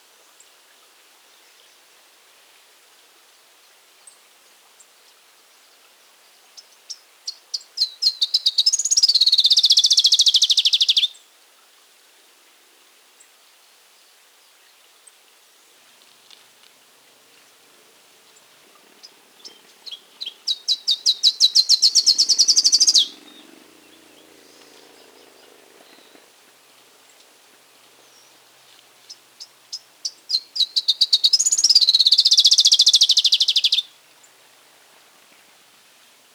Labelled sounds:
Black-crested Warbler (Myiothlypis nigrocristata)